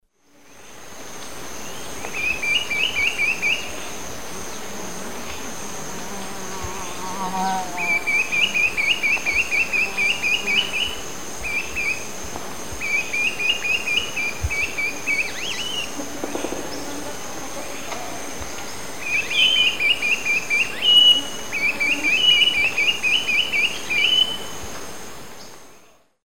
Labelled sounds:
Tiny Hawk (Accipiter superciliosus)
- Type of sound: call
- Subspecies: superciliosus
- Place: Amazonas: São Gabriel da Cachoeira, right (s) bank Rio Negro, Brazil
- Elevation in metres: 70